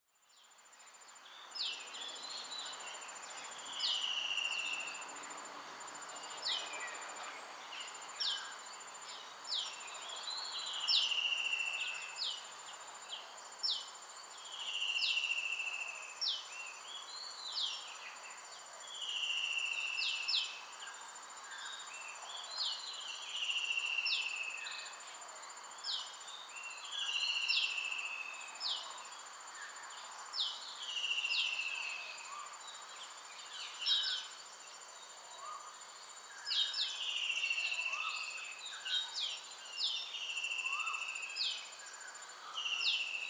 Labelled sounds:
White-throated Kingfisher (Halcyon smyrnensis)
- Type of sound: call
- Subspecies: perpulchra
- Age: adult
- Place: Sg Buloh Wetland Reserve (near Singapore), Singapore
- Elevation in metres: 10
- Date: 2023-12-15 08:00